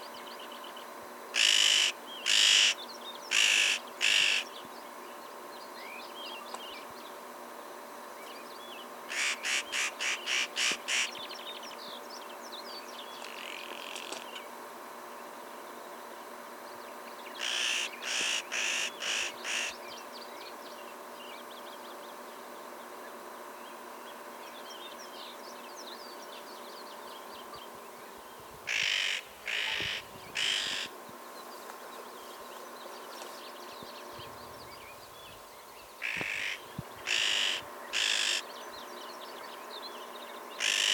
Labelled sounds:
Spotted Nutcracker (Nucifraga caryocatactes)
- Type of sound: call
- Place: Inje-gun, Gangwon-do, South Korea
- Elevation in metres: 1650
- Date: 2020-07-03 5:24